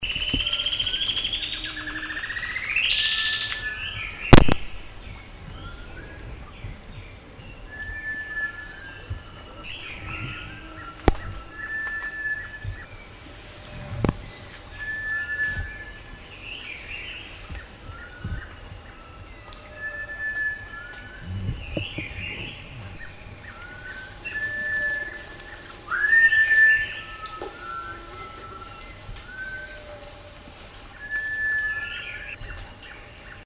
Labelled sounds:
Cinereous Tinamou (Crypturellus cinereus)
- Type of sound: call
- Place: La Macarena, Meta, Colombia
- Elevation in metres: 280
- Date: 2013-10-02 06:30